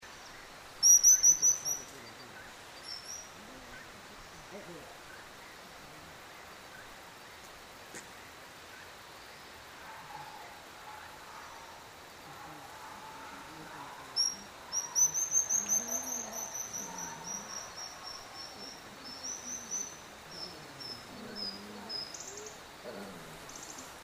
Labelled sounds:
Plumbeous Water Redstart (Phoenicurus fuliginosus)
- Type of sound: call
- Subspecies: affinis
- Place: Heping District, Taichung City, Taiwan
- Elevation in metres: 1700
- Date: 2010-12-02 17:09
- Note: Given by a female individual perching on the electric wire